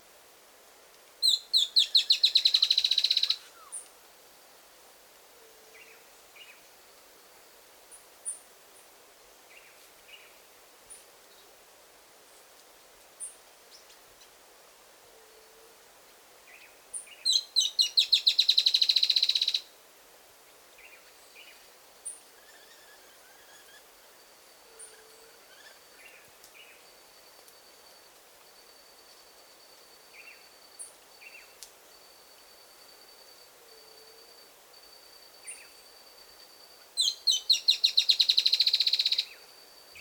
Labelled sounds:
Dusky-tailed Antbird (Drymophila malura)
- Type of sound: song
- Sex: male
- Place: Doutor Pedrinho, Santa Catarina, Brazil
- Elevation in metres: 500
- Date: 2016-01-21 08:04